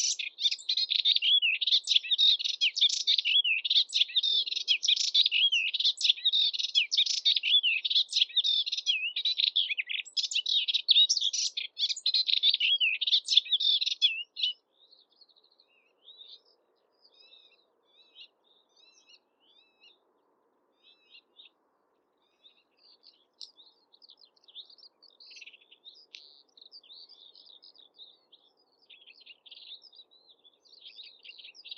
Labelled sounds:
Melodious Warbler (Hippolais polyglotta)
- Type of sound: song